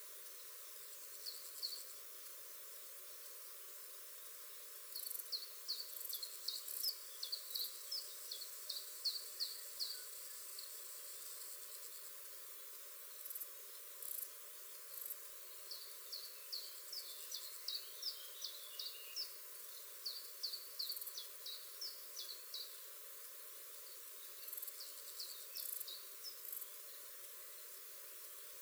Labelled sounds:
Common Chiffchaff (Phylloscopus collybita)